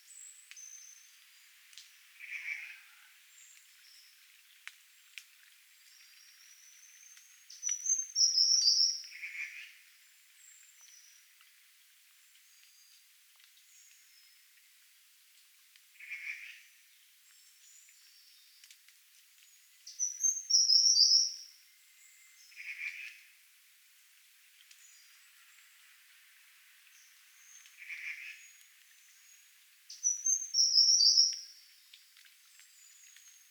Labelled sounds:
Taiwan Cupwing (Pnoepyga formosana)
- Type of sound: song